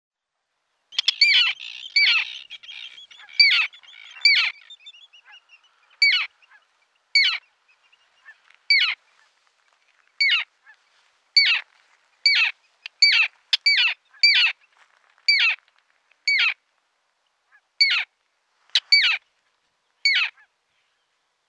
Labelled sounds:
Arctic Tern (Sterna paradisaea)
- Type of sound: call
- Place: Longyearbyen, Spitsbergen, Norway
- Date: 2009-07-02